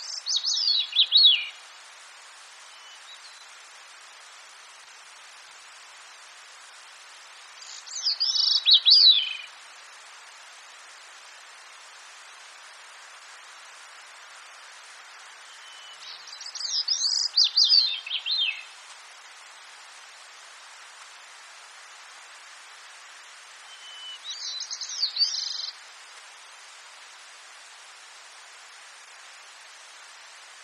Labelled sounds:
Grey-cheeked Thrush (Catharus minimus)
- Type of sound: song